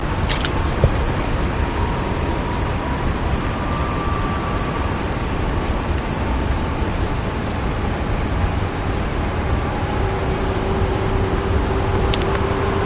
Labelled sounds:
Friendly Fantail (Rhipidura albolimbata)
- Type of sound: call
- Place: Tembagapura, Freeport, Papua, Indonesia
- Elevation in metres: 2400
- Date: 1997-02-02 08:24